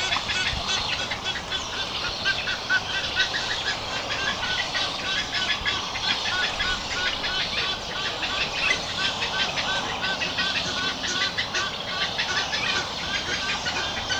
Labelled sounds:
Black-headed Heron (Ardea melanocephala)
- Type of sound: begging call